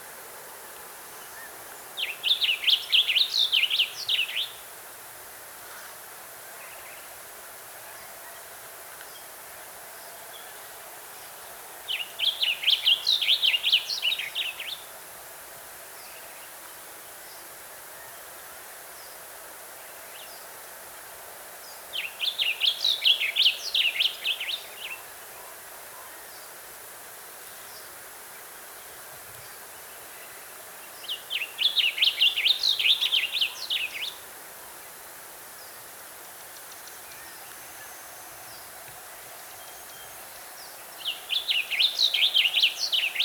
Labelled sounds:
Blue Grosbeak (Passerina caerulea)
- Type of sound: song